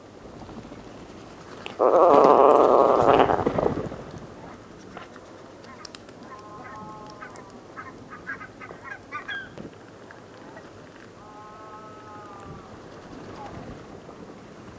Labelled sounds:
Atlantic Puffin (Fratercula arctica)
- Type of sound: call
- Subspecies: naumanni
- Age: adult
- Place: Spitsbergen, Svalbard, Norway
- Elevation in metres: 20
- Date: 2021-06-28 11:00
- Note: H5 and EM-172 placed near breeding colony, in 1.5 hour only one songburst recorded, probably one of the first recordings of F.a. naumanni on XC